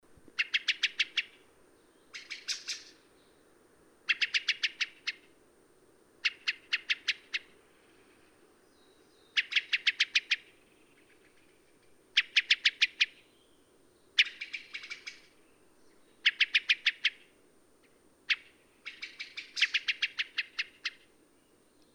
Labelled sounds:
Red-throated Thrush (Turdus ruficollis)
- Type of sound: call
- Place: Terkhiin Tsagaan Nuur, Mongolia
- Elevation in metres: 2100
- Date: 2013-06-04 21:52